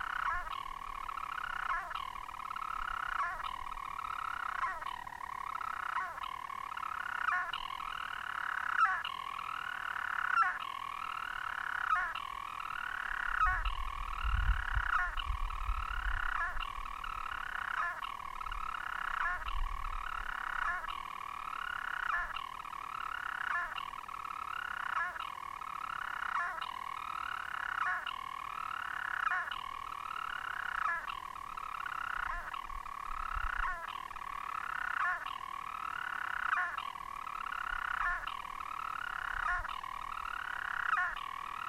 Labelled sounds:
European Storm Petrel (Hydrobates pelagicus)
- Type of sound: song